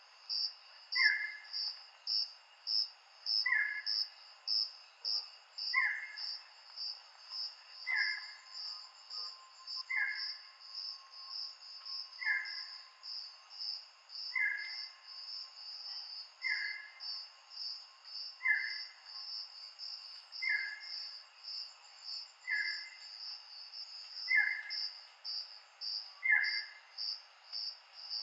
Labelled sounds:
Barred Forest Falcon (Micrastur ruficollis)
- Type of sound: call